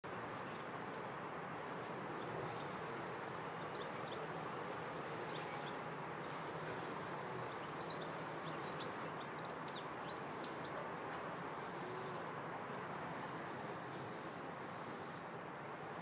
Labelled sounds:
European Goldfinch (Carduelis carduelis)
- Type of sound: song
- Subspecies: carduelis
- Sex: male
- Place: Fiume Entella, Lavagna (GE), Italy
- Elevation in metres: 10
- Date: 2016-12-17 10:30
- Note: Singing from a tree next to the river